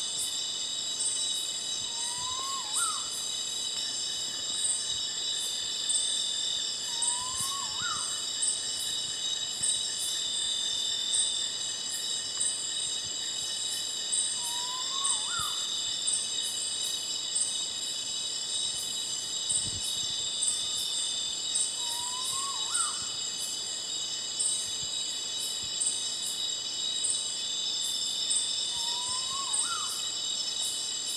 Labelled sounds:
Gould's Frogmouth (Batrachostomus stellatus)
- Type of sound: song